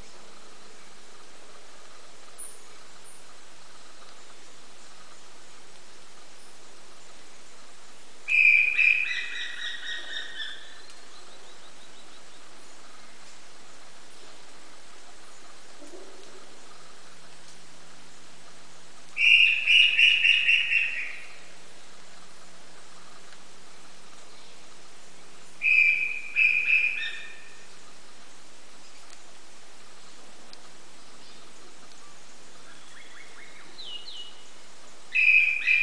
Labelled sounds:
Brown Tinamou (Crypturellus obsoletus)
- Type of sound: song